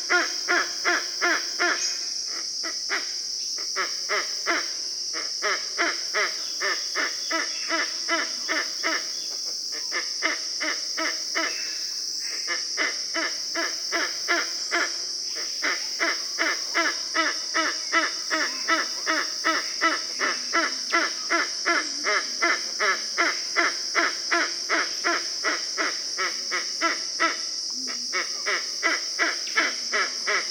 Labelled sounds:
Blyth's Hornbill (Rhyticeros plicatus)
- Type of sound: alarm call